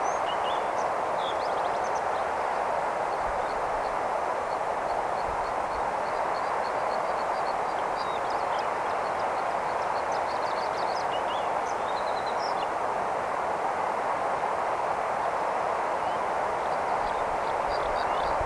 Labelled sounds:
Bluethroat (Luscinia svecica)
- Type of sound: song